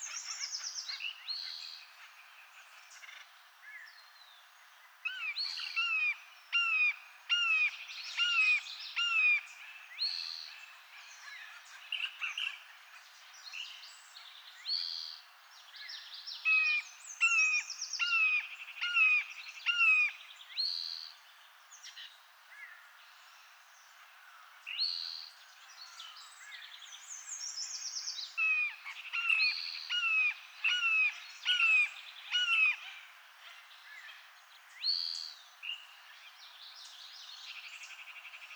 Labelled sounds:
Red-shouldered Hawk (Buteo lineatus)
- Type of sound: call